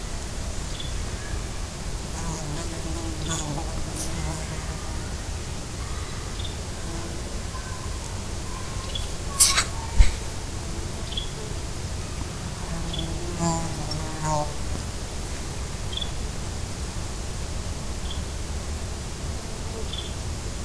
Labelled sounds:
Western Tanager (Piranga ludoviciana)